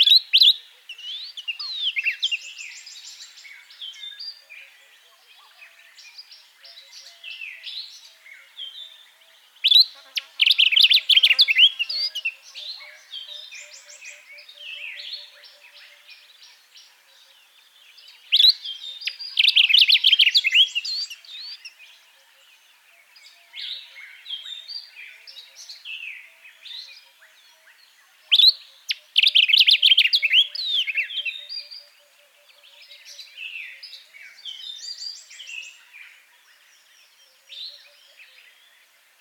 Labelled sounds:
Sombre Greenbul (Andropadus importunus)
- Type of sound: song